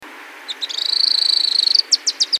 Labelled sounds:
Buff-winged Cinclodes (Cinclodes fuscus)
- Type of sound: song
- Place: Paso Puyehue (P.N. Nahuel Huapi), Neuquén, Argentina
- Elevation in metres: 1200
- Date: 2015-10-22
- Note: Figure 4c (Lopez-Lanus in press). C. l. BLL477/40